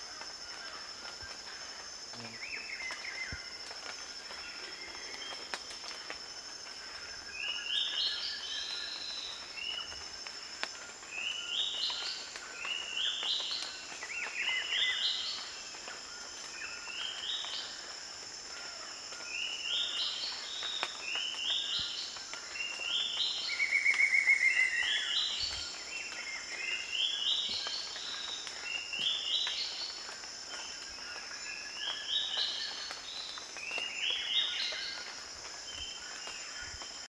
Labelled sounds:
Grey-throated Leaftosser (Sclerurus albigularis)
- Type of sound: song